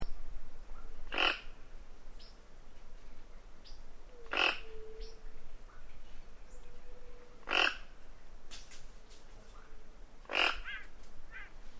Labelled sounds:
Toco Toucan (Ramphastos toco)
- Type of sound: call
- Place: Pantanal Wildlife Center, MT, Brazil
- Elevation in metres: 110
- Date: 2011-09-02 15:10
- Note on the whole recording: Sporadic, more leisurely croaks. Habitat is tropical deciduous woodland